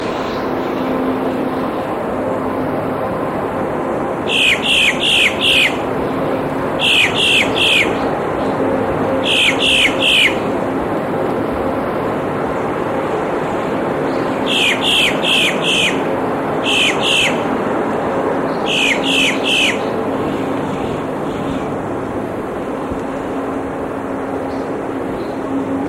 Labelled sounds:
Hooded Cuckooshrike (Coracina longicauda)
- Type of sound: song
- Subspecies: longicauda
- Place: Tembagapura, Freeport, Papua, Indonesia
- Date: 2002-04-17 07:30